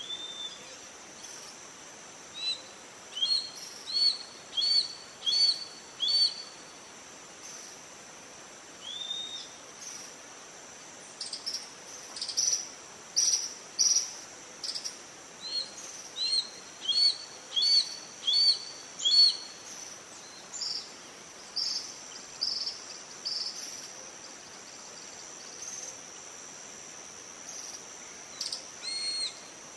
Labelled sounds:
Harris's Hawk (Parabuteo unicinctus)
- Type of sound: song